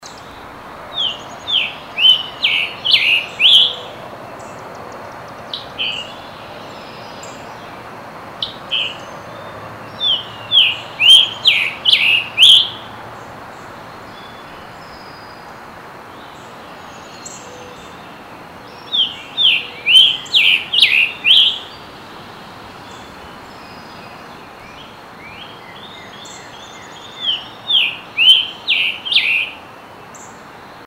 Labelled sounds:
Scarlet Tanager (Piranga olivacea)
- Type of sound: call, song
- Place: Sharp's Ridge Memorial Park, Knoxville, Tennessee, United States
- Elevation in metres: 300
- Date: 2012-05-20